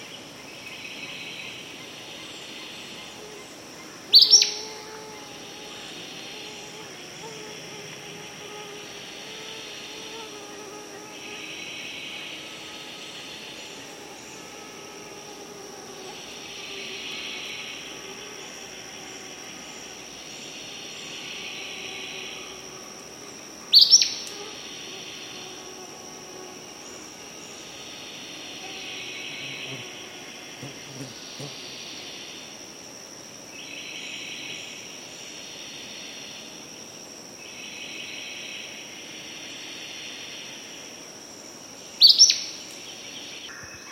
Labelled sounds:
Acadian Flycatcher (Empidonax virescens)
- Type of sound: song
- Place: Savannah, Chatham County, Georgia, United States
- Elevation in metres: 5
- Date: 2014-05-13 10:30